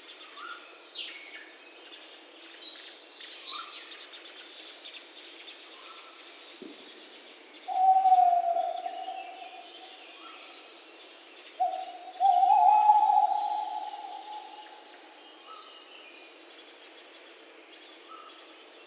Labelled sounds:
Tawny Owl (Strix aluco)